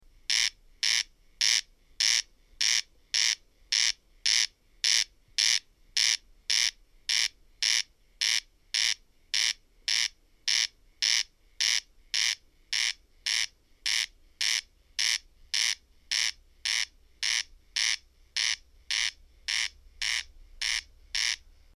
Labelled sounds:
Corn Crake (Crex crex)
- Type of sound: song
- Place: Sēja, Latvia
- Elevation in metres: 30
- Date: 2008-06-14 02:00